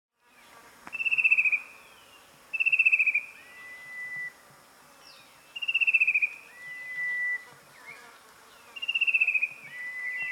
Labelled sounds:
Chestnut-breasted Cuckoo (Cacomantis castaneiventris)
- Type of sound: call
- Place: Agogo Range, Southern Highlands Province, Papua New Guinea
- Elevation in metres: 1380
- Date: 2022-09-17 08:45
- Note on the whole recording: Two birds. Trill song and whistle calls